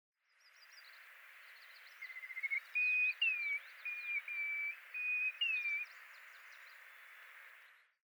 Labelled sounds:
Grey Plover (Pluvialis squatarola)
- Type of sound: call
- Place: Petit Manan Point, Washington Co, Maine, United States
- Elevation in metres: 10
- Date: 2012-05-21 07:55
- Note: there were a few birds present on mudflats, not seen calling